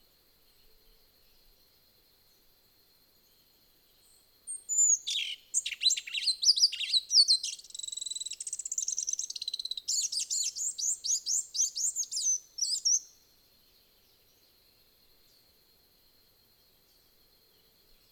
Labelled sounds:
Yellow-legged Thrush (Turdus flavipes)
- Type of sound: song